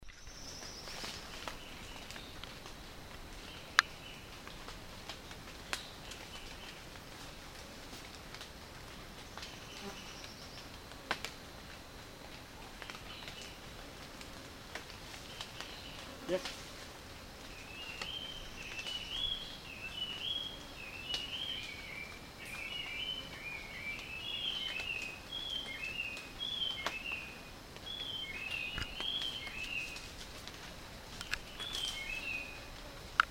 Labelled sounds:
White-breasted Wood Wren (Henicorhina leucosticta)
- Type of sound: song
- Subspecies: tropaea
- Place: Parque Nacional Patuca, Las Marías Abajo forest patch, Olancho, Honduras
- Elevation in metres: 340
- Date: 2014-04-18 08:00
- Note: Edge of tropical rain forest and overgrown pastures. Henicorhina can be heard at 0:18